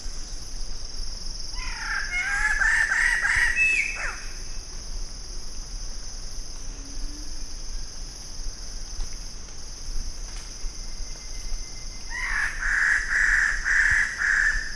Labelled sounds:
Standardwing (Semioptera wallacii)
- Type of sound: call
- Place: Kali Batu Putih, Halmahera, Indonesia
- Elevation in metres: 90
- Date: 2013-10-12 09:00